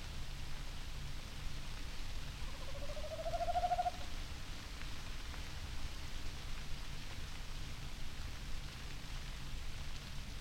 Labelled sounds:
Tawny Owl (Strix aluco)
- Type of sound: call